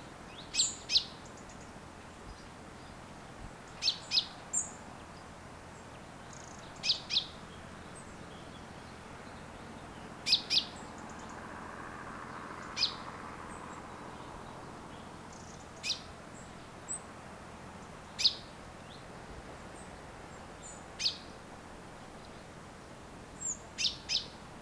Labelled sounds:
Common Chaffinch (Fringilla coelebs)
- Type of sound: call